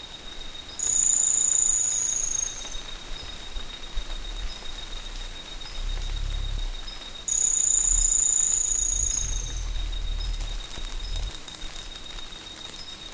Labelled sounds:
Ochre-collared Piculet (Picumnus temminckii)
- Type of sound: song